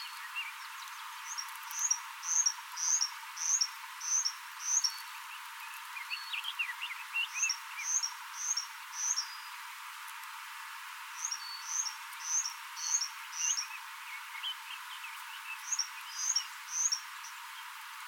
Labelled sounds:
Russet Bush Warbler (Locustella mandelli)
- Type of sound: song